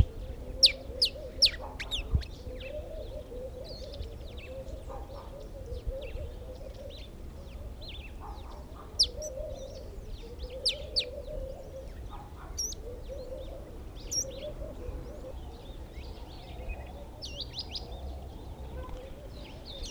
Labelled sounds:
Malachite Sunbird (Nectarinia famosa)
- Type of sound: call